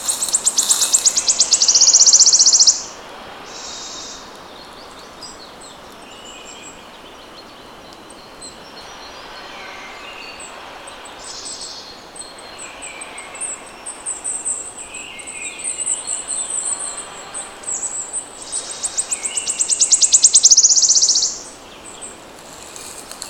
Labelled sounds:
Wood Warbler (Phylloscopus sibilatrix)
- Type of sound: song